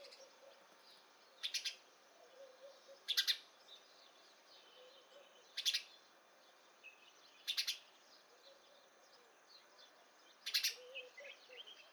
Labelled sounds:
House Sparrow (Passer domesticus)